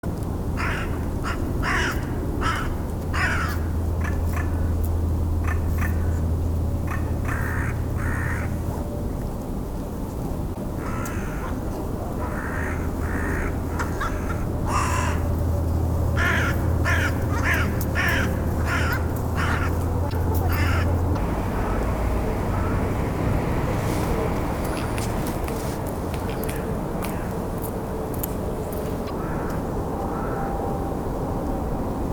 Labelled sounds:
Hooded Crow (Corvus cornix)
- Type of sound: call, song
- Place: Cheboksary, gorod Cheboksary, Chuvashia, Russian Federation
- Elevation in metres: 150
- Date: 2014-03-04 14:00